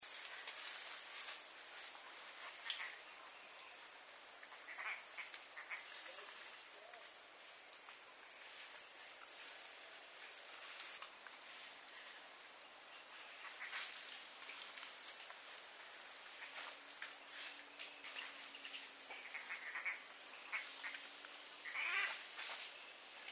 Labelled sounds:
Guianan Cock-of-the-rock (Rupicola rupicola)
- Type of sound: call
- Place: Presidente Figueiredo, Presidente Figueiredo, Amazonas, Brazil
- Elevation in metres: 110
- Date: 2015-09-07 16:00
- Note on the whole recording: Natural vocalizations from a lek of >10 individuals perched 0-4m up in a patch of dense vine-like growth in short-stature campinarana forest. Clicks (mechanical?) and quiet vocalizations as the birds turned around on perches or switched perches. I tried to edit out most shutter-sounds of cameras, but some overlapped the vocalizations